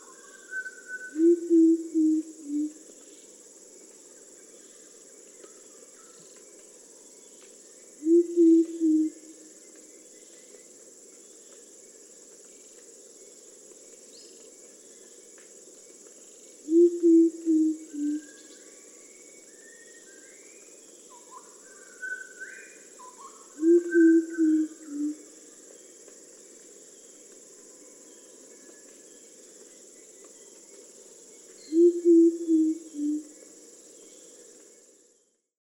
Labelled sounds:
Greater Coucal (Centropus sinensis)
- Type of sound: song